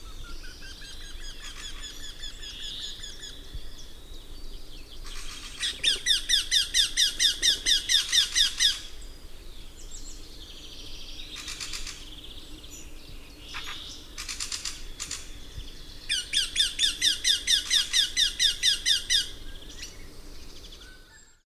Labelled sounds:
Eurasian Wryneck (Jynx torquilla)
- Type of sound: song